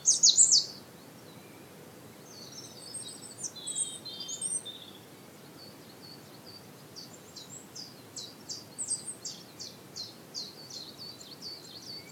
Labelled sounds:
European Robin (Erithacus rubecula)